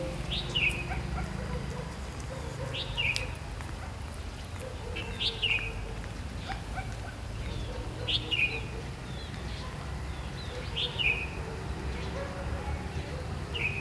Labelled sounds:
Himalayan Bulbul (Pycnonotus leucogenys)
- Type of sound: song
- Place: Bhimtal, Nainital, Uttarakhand, India
- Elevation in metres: 1300
- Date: 2018-10-16 08:00
- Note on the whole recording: A lone male was on a power line singing on